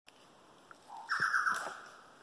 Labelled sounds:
Chucao Tapaculo (Scelorchilus rubecula)
- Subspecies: rubecula
- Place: Lago Chapo, Chile
- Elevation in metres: 300
- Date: 2020-03-27 12:40